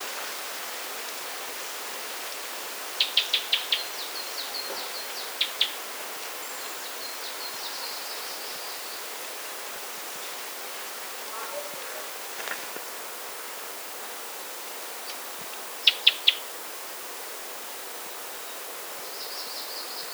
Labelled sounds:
White-tailed Nuthatch (Sitta himalayensis)
- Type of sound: call
- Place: Almora (near Kosi Range), Kumaon Division, Uttarakhand, India
- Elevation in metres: 2400
- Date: 2023-02-15 10:00
- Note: One in trees in old broadleaf forest along Kunjakharak Road